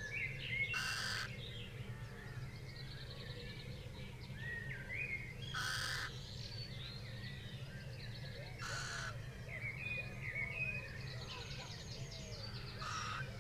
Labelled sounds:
Little Owl (Athene noctua)
- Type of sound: call